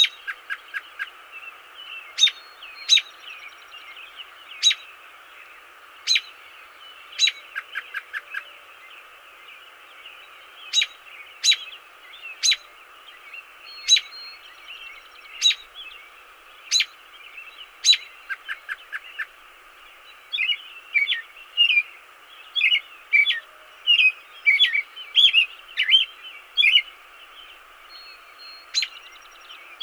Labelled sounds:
American Robin (Turdus migratorius)